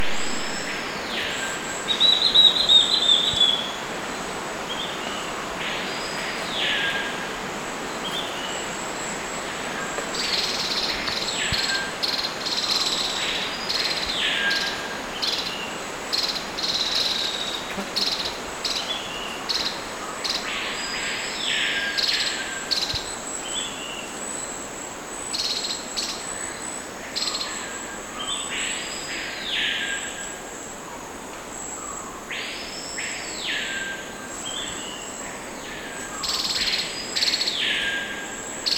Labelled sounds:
Ferruginous-backed Antbird (Myrmoderus ferrugineus)
- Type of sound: call, song
- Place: Atta Canopy Walkway Lodge, Guyana
- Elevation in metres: 90
- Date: 2015-02-02 10:00